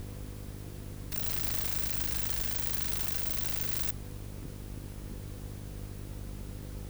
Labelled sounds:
Toothless Bush-cricket (Rhacocleis edentata)
- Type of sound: calling song
- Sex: male
- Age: adult
- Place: Lefkada, environs of Kalamitsi, Greece
- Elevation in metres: 200
- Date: 1986-08-03
- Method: studio recording
- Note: Filename: pted8610_125.wav; light: position-detection lamp; tape no.: R86-6; oder CH1308-11; in 10x10x10cm Plastikkaefig